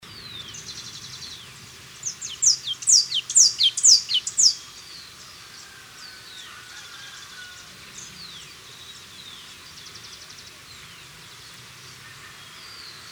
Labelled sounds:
Blue-and-yellow Tanager (Rauenia bonariensis)
- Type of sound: song
- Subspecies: darwinii
- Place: Pichincha: La Buena Esperanza, Tumbaco, Ecuador
- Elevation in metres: 2300
- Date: 1993-11-27